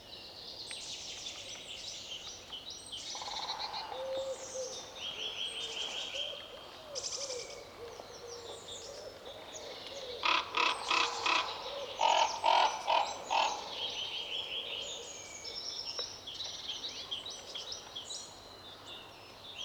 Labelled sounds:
Northern Raven (Corvus corax)